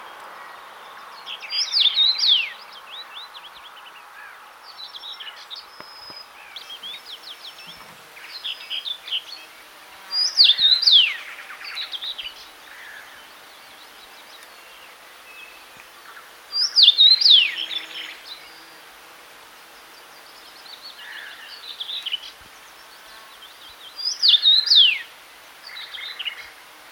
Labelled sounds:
Common Rosefinch (Carpodacus erythrinus)
- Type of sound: call
- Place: Katthammarsvik, Gotland, Gotlands län, Sweden
- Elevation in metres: 0
- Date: 2018-05-21 08:00